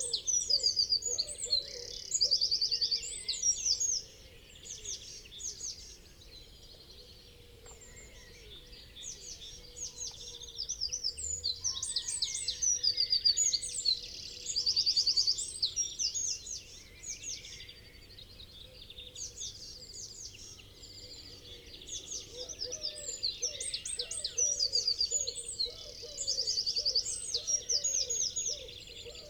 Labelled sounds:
Eurasian Wren (Troglodytes troglodytes)
- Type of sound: song